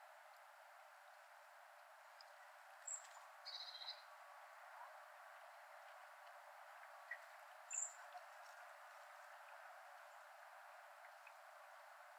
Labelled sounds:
Common Blackbird (Turdus merula)
- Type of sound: call